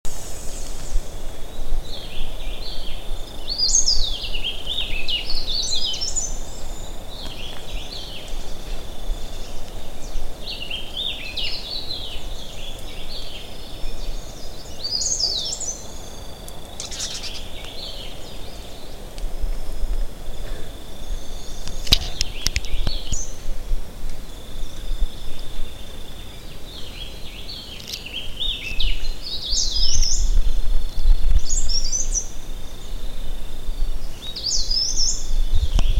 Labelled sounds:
Timor Leaf Warbler (Phylloscopus presbytes)
- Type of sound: song
- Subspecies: floresianus
- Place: Kelimutu, Indonesia
- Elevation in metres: 1400
- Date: 2012-06-22